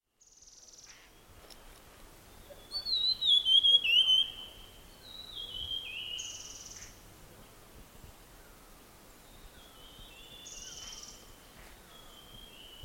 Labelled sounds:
Beautiful Sibia (Heterophasia pulchella)
- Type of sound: call, song
- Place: Eagles Nest Lama Camp, India
- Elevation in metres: 2100
- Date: 2015-04-06 17:30
- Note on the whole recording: Several singing just before roosting in the late afternoon from Lama Camp